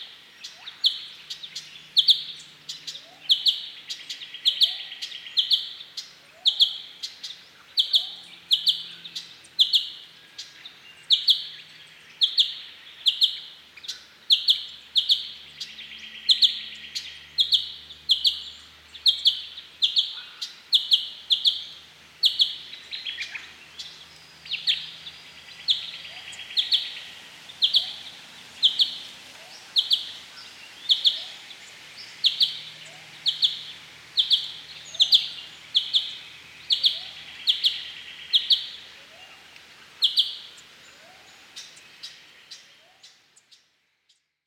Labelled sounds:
New Holland Honeyeater (Phylidonyris novaehollandiae)
- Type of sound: call